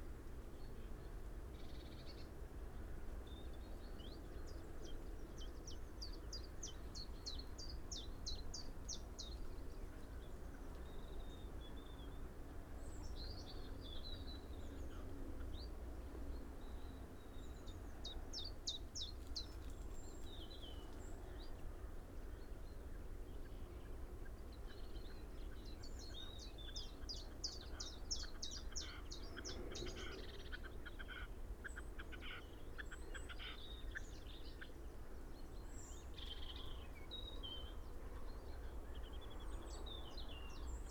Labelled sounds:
Common Chiffchaff (Phylloscopus collybita)